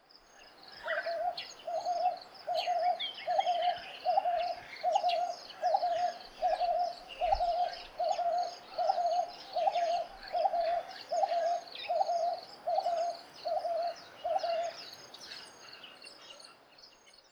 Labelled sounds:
Vinaceous Dove (Streptopelia vinacea)
- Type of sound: song
- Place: Palmarin, Fatick, Senegal
- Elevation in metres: 5
- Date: 2017-09-03 16:30